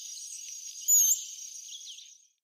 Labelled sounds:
Crested Becard (Pachyramphus validus)
- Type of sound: call
- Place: Waldenor (West REGUA), RJ, Brazil
- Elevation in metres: 300
- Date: 2015-08-29 08:00